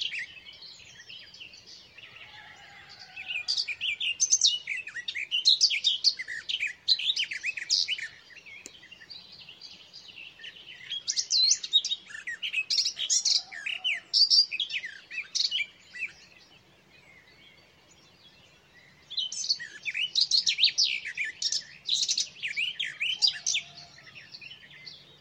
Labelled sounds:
Garden Warbler (Sylvia borin)
- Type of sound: song